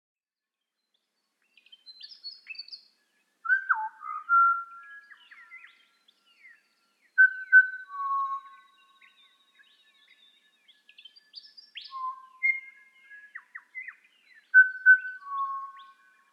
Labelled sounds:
Pied Butcherbird (Cracticus nigrogularis)
- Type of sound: song
- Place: Mount Wood Homestead area, Sturt NP, New South Wales, Australia
- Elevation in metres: 130
- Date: 2020-08-24 05:30